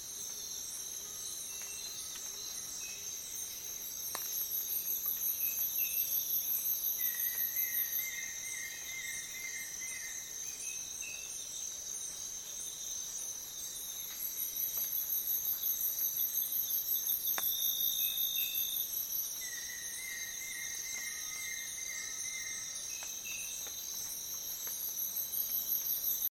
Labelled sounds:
White-shouldered Antbird (Percnostola melanoceps)
- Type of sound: song